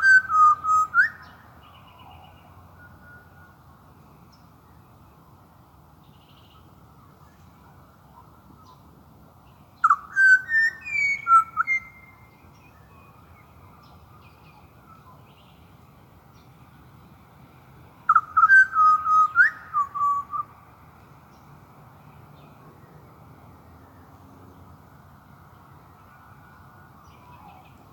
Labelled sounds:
Pied Butcherbird (Cracticus nigrogularis)